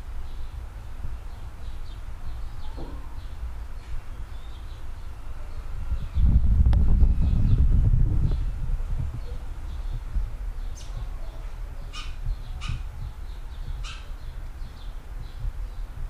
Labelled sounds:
House Sparrow (Passer domesticus)
- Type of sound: call